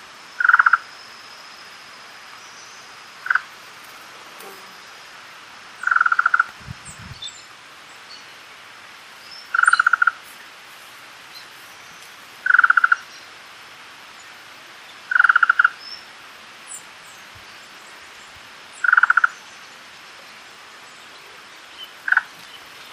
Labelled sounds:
Surucua Trogon (Trogon surrucura)